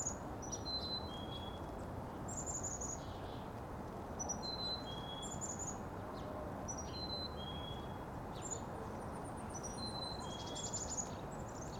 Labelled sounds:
Black-capped Chickadee (Poecile atricapillus)